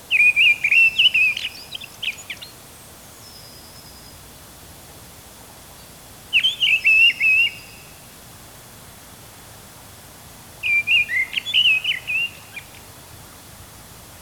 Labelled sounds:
Mistle Thrush (Turdus viscivorus)
- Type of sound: song